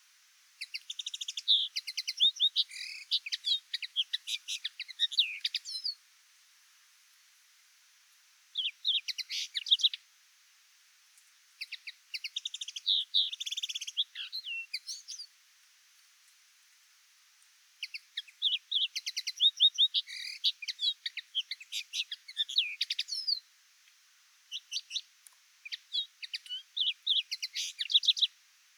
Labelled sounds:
Common Linnet (Linaria cannabina)
- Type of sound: song